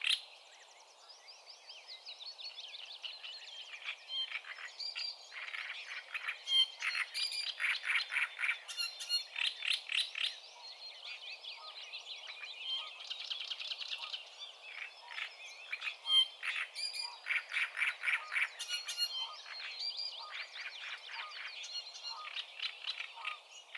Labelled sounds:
Great Reed Warbler (Acrocephalus arundinaceus)
- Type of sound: song